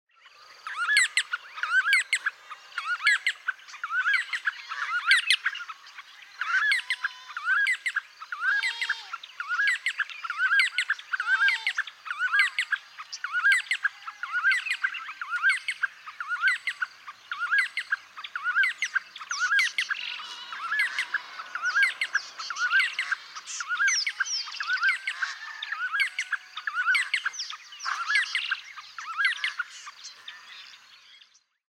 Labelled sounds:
D'Arnaud's Barbet (Trachyphonus darnaudii)
- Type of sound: song
- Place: Same - Kisiwani road, Kilimanjaro, Tanzania
- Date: 2019-11-01 09:00